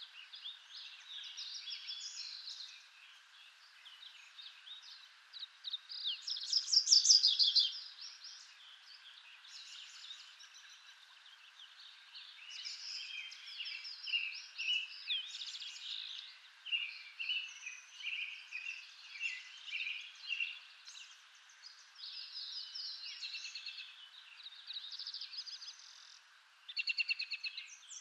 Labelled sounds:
American Robin (Turdus migratorius)